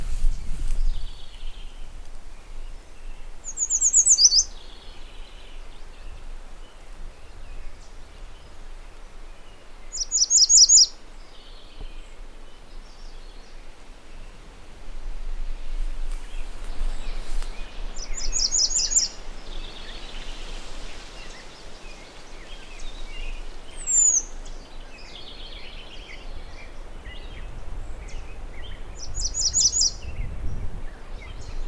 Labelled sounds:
American Redstart (Setophaga ruticilla)
- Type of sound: song
- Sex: male
- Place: Waterton Lakes National Park, Alberta, Canada
- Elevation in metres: 1300
- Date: 2016-07-05 07:30
- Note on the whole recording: Amplified to -3 dB. Habitat=Aspen, large Poplar, willow and other shrubbery, near the Waterton River. Bird singing from the tall shrubbery